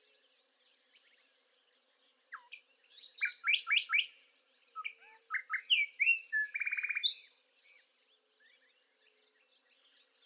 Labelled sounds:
Sinaloa Wren (Thryophilus sinaloa)
- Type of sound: song